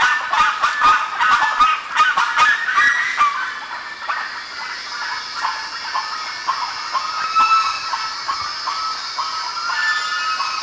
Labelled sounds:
Cauca Guan (Penelope perspicax)
- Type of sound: alarm call